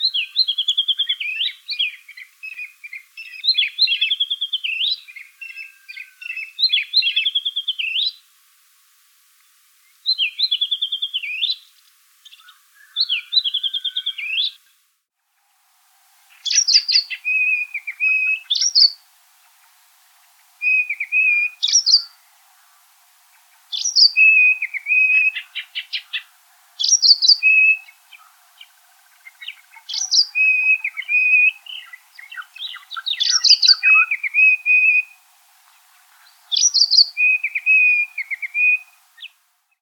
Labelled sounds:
White-browed Scrub Robin (Cercotrichas leucophrys)
- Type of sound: song
- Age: adult
- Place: City of Matlosana, Southern DC, North West, South Africa
- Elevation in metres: 1400
- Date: 2020-08-29 07:30
- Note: Bird was calling from top of thorn tree. This is a combination of two calls from the same bird. It changed from one to the other